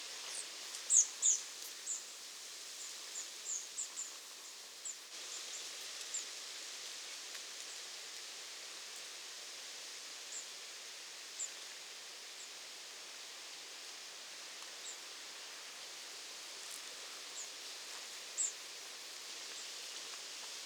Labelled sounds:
Olive-backed Pipit (Anthus hodgsoni)
- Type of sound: call
- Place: Tosontsengel, Zavkhan, Mongolia
- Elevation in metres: 1700
- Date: 2022-09-08 12:00